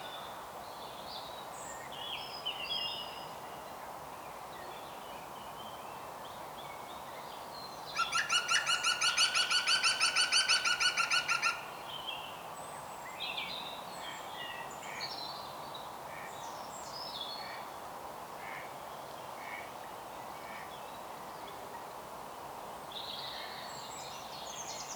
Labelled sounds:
European Green Woodpecker (Picus viridis)